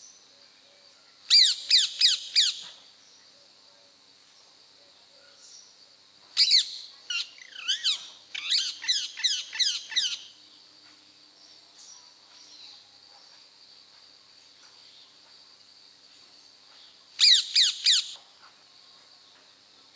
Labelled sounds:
Rose-ringed Parakeet (Psittacula krameri)
- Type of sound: call